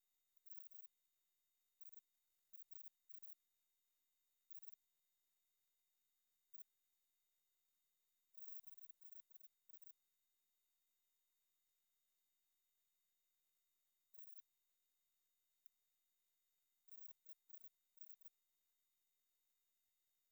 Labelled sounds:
Mercantour Alpine Bush-cricket (Anonconotus mercantouri)
- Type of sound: searching song
- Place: Arrondissement de Nice (near Belvédère), Alpes-Maritimes, Provence-Alpes-Côte d'Azur, France
- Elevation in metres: 2200
- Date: 2022-08-26 10:00